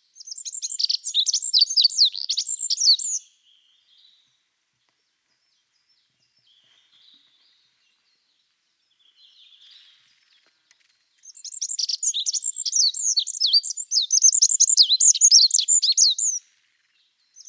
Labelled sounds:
Olive-backed Pipit (Anthus hodgsoni)
- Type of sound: song